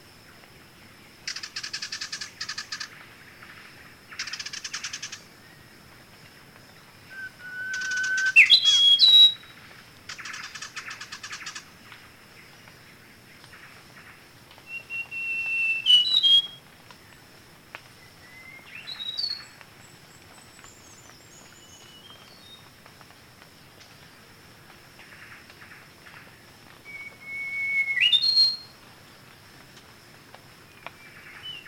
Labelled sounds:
Shade Bush Warbler (Horornis parens)